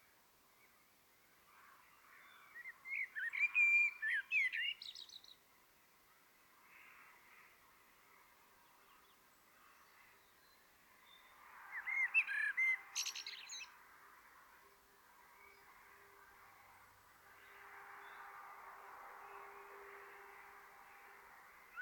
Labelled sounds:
Common Blackbird (Turdus merula)
- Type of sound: song